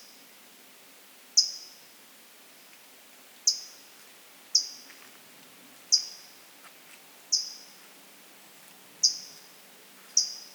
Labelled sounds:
Hooded Warbler (Setophaga citrina)
- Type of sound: call